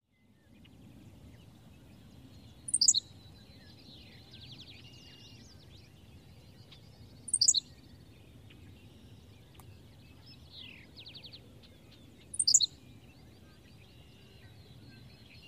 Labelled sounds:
Henslow's Sparrow (Centronyx henslowii)
- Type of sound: song
- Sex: male
- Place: Lynnville-Squaw Creek Mine complex, Warrick County, Indiana, United States
- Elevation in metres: 150
- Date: 2019-04-23 07:00
- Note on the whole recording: Recording unmodified. Singing bird perched on a grass stalk approximately 3 feet aboveground in a weedy meadow with scattered shrubs. Bird was about 30 feet from recordist